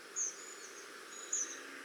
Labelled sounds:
Tree Pipit (Anthus trivialis)
- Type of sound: flight call
- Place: Montpellier, Hérault, Languedoc-Roussillon, France
- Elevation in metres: 50
- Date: 2020-04-04 07:08